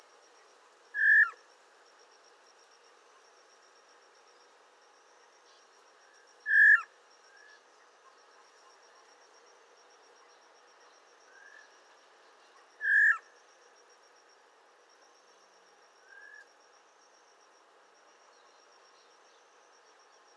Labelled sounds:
Lesser Ground Cuckoo (Morococcyx erythropygus)
- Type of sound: call, duet
- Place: Puerto Escondido, San Pedro Mixtepec, Oaxaca, Mexico
- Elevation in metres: 30
- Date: 2022-08-11 13:10